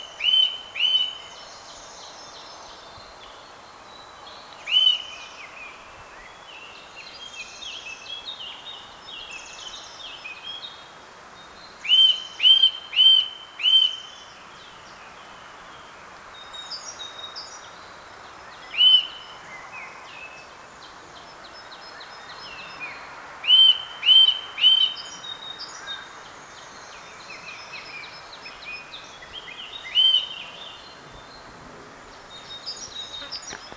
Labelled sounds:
Eurasian Nuthatch (Sitta europaea)